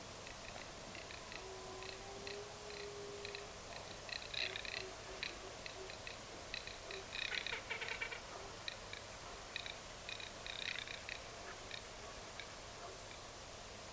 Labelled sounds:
Garganey (Spatula querquedula)
- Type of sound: nocturnal flight call
- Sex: female, male
- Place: Arrondissement de Poitiers (near Liniers), Vienne, Nouvelle-Aquitaine, France
- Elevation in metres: 130
- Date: 2022-03-27 01:00